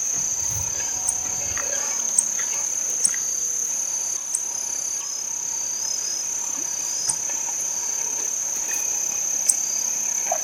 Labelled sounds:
White-tailed Goldenthroat (Polytmus guainumbi)
- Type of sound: flight call, song
- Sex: female
- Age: adult
- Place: Santa Rita do Novo Destino, Goiás, Chácara Jayrson, Brazil
- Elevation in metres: 500
- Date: 2020-06-22 17:11